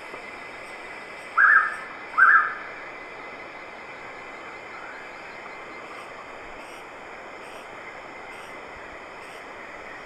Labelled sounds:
Blue-winged Pitta (Pitta moluccensis)
- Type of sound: song